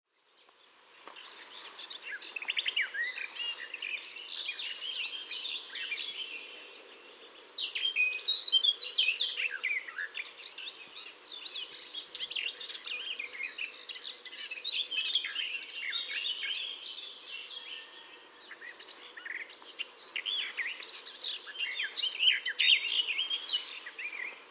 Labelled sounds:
Garden Warbler (Sylvia borin)
- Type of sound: song
- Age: adult
- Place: Arrondissement de Chalon-sur-Saône (near Longepierre), Saône-et-Loire, Bourgogne-Franche-Comté, France
- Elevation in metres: 180
- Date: 2022-05-22 08:30
- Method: in the hand